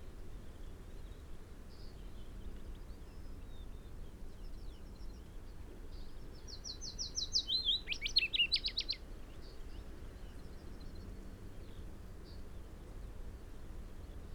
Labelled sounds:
Willow Warbler (Phylloscopus trochilus)
- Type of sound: song